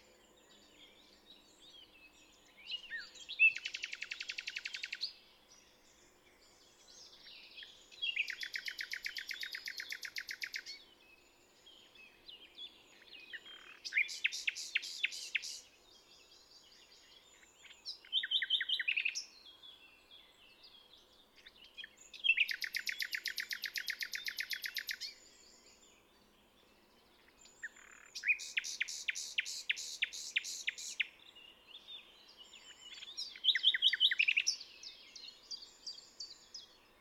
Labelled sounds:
Common Nightingale (Luscinia megarhynchos)
- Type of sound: song